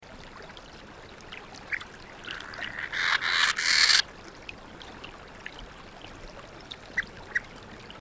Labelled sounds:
Diademed Sandpiper-Plover (Phegornis mitchellii)
- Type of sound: song?
- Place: Embalse El Yeso, Chile
- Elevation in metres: 2700
- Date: 2012-11-06 09:30
- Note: natural vocalizations; song? from one bird displaying to another. This pair had two very young chicks, and these could be alarm calls, but the behavior suggest otherwise. While giving these calls, the bird calling stood up taller and straighter than usual, and walked a tight circle around the second bird (which can be heard giving some quiet calls in the background of this cut). I heard this exchange three times, and the other two were longer (6-7 notes), but this is the only one I could get on tape. These birds were in boggy ground along a small stream above timberline